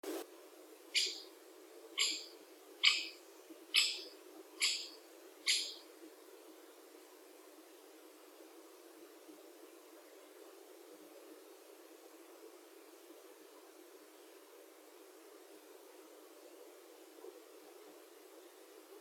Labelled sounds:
Great Spotted Woodpecker (Dendrocopos major)
- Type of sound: alarm call
- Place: Augsburg, Siebenbrunn-Süd north, Germany
- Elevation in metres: 500
- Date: 2017-10-13 10:00